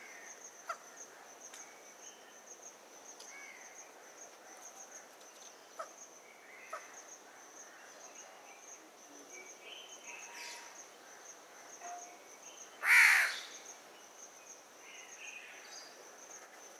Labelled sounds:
House Crow (Corvus splendens)
- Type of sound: call